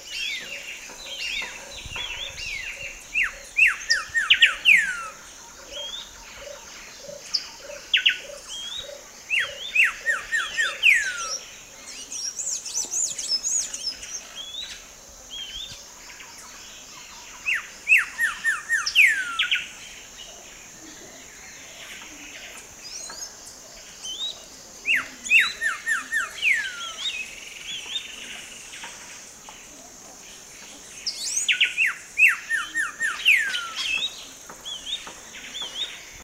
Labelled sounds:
Blue-grey Saltator (Saltator coerulescens)
- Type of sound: song